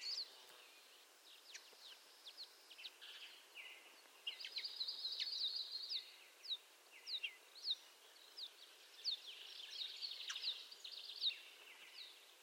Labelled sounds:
Western Bluebird (Sialia mexicana)
- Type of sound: call